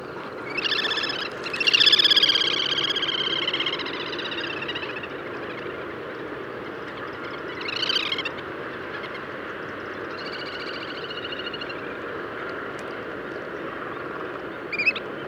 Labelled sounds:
Little Grebe (Tachybaptus ruficollis)
- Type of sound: call
- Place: Budai Township, Taiwan
- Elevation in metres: 0
- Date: 2020-11-04 11:30